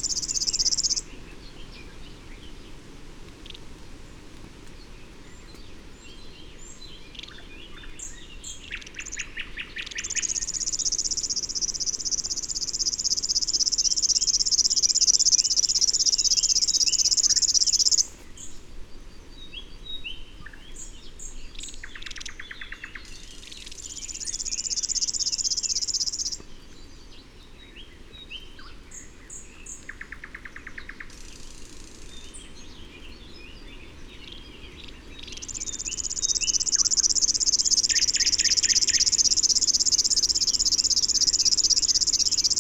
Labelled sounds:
River Warbler (Locustella fluviatilis)
- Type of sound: song